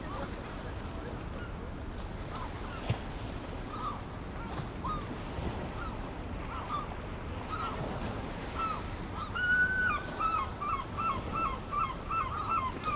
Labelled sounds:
European Herring Gull (Larus argentatus)